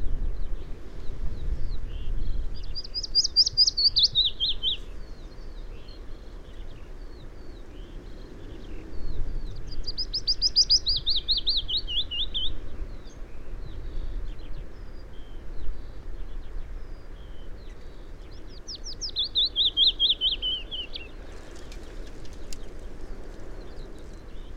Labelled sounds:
Willow Warbler (Phylloscopus trochilus)
- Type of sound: song